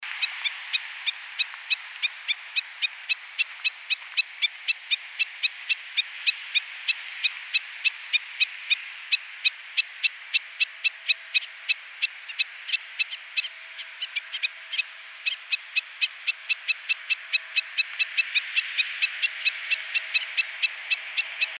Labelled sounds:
Black-necked Stilt (Himantopus mexicanus)
- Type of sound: call
- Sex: female, male
- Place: Sugar Grove Township (near Sugar Grove), Kane County, Illinois, United States
- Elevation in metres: 200
- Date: 2016-07-20 06:00